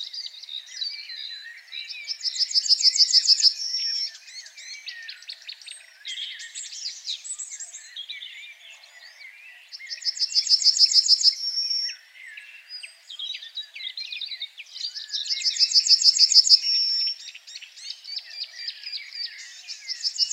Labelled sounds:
Yellowhammer (Emberiza citrinella)
- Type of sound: song